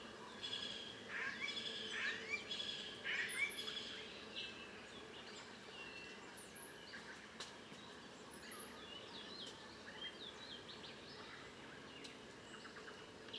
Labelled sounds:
Golden-cheeked Woodpecker (Melanerpes chrysogenys)